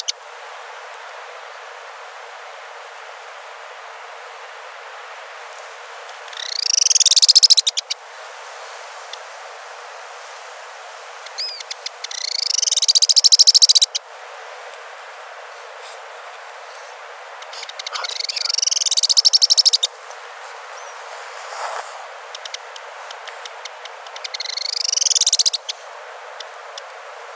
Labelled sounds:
Stout-billed Cinclodes (Cinclodes excelsior)
- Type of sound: song